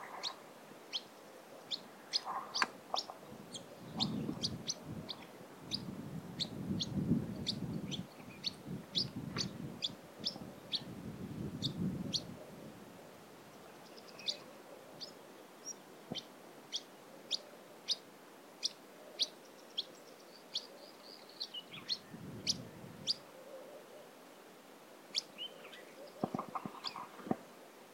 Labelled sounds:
Green-winged Pytilia (Pytilia melba)
- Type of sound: call
- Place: Klerksdorp, Southern DC, North West, South Africa
- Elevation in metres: 1400
- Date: 2018-06-23 08:00
- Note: In Acacia thornveld with low scrub next to gravel road. Microphone and wind noise decreased